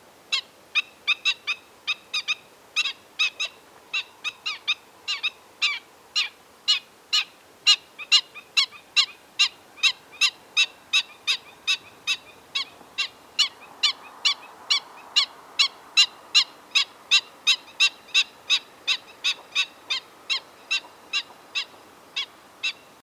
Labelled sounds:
Black-winged Stilt (Himantopus himantopus)
- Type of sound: alarm call